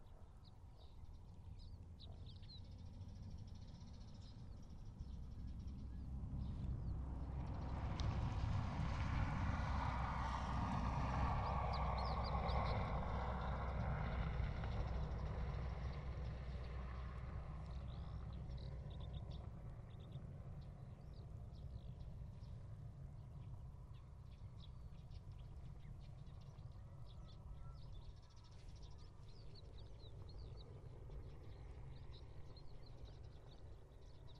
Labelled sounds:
Black-winged Snowfinch (Montifringilla adamsi)
- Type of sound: song